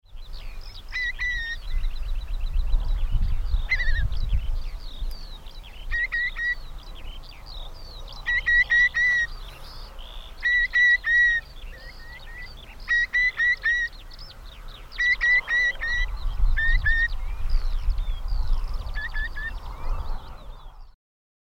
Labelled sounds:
Eurasian Curlew (Numenius arquata)
- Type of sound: alarm call
- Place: Gmina Lipowiec Kościelny (near Głużek), mławski, mazowieckie, Poland
- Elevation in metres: 110
- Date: 2017-05-18 09:00